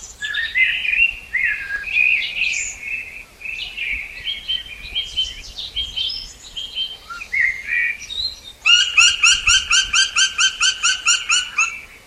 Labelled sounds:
Black Woodpecker (Dryocopus martius)
- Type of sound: song